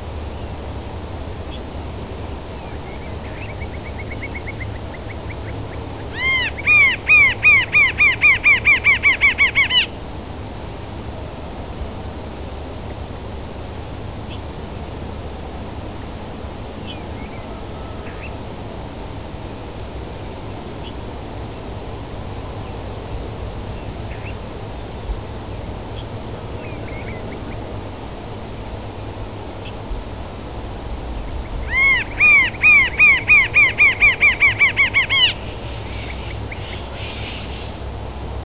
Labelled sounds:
Rufous-capped Antshrike (Thamnophilus ruficapillus)
- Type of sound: song